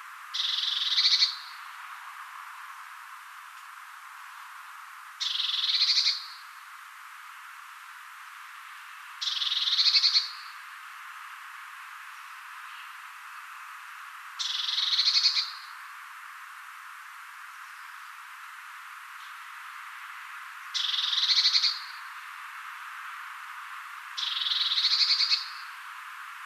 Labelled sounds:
Eurasian Blue Tit (Cyanistes caeruleus)
- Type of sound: call